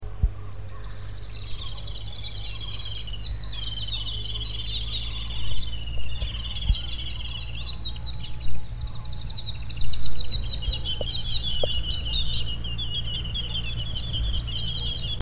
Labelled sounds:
Yellow-billed Babbler (Argya affinis)
- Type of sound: call
- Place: Masinagudi, Tamil Nadu, India
- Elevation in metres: 950
- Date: 2010-01-24